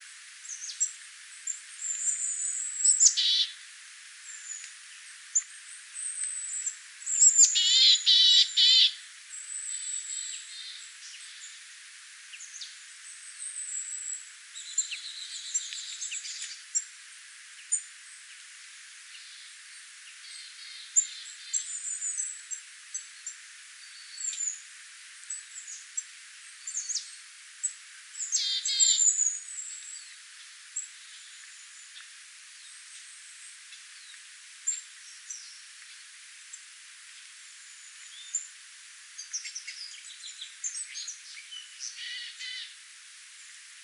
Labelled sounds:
Willow Tit (Poecile montanus)
- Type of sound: call
- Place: Siebentischwald, Augsburg, Bavarian Swabia, Bavaria, Germany
- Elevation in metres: 500
- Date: 2014-10-25 09:00